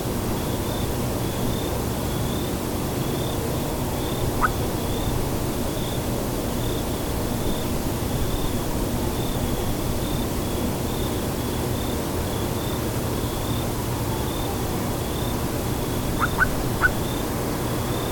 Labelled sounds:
Common Poorwill (Phalaenoptilus nuttallii)
- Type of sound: flight call